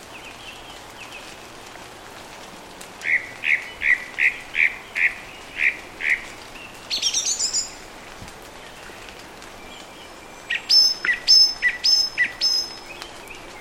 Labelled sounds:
Song Thrush (Turdus philomelos)
- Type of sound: song